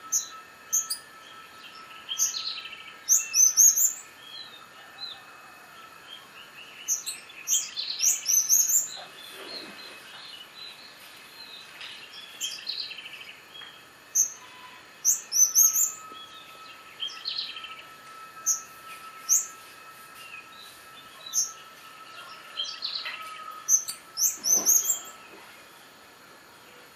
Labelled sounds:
Crowned Slaty Flycatcher (Griseotyrannus aurantioatrocristatus)
- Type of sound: song